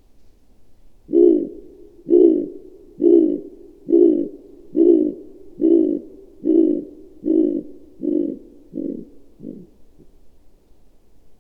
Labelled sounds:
Great Grey Owl (Strix nebulosa)
- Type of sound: song